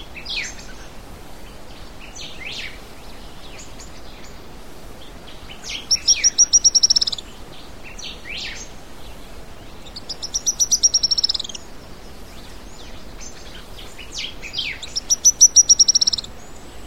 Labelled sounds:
Bolivian Spinetail (Cranioleuca henricae)
- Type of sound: Short songs